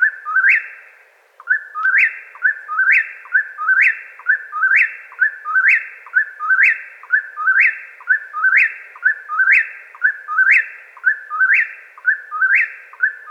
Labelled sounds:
Eastern Whip-poor-will (Antrostomus vociferus)
- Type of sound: song